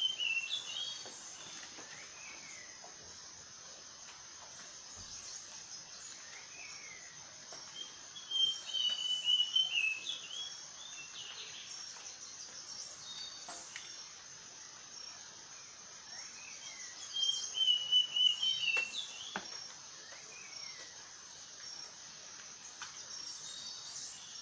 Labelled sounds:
Blue-black Grosbeak (Cyanoloxia cyanoides)
- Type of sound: song